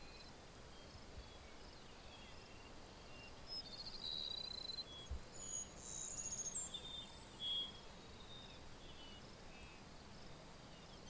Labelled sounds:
Grasshopper Sparrow (Ammodramus savannarum)
- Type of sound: song